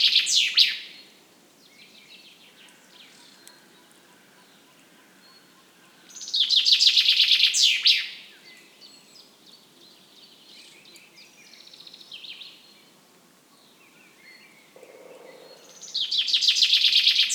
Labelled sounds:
Common Chaffinch (Fringilla coelebs)
- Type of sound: song